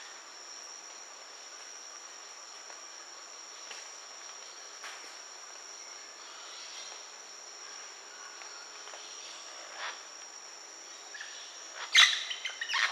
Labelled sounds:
Northern Mealy Amazon (Amazona guatemalae)
- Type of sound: call